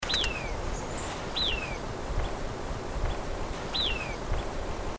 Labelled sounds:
Mountain Elaenia (Elaenia frantzii)
- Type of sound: call
- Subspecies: pudica
- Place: Planada de las Diglossas, Colombia
- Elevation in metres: 2000
- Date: 2021-03-21 11:00